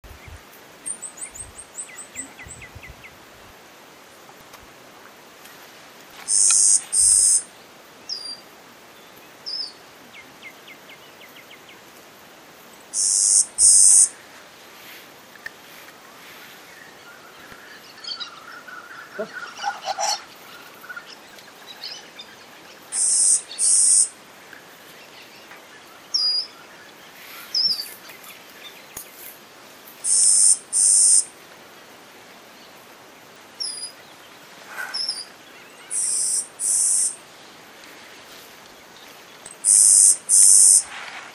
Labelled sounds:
Yellow-browed Sparrow (Ammodramus aurifrons)
- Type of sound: song
- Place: Fundação Bradesco, Formoso do Araguaia, Tocantins, Brazil
- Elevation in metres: 200
- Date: 2018-10-26 17:03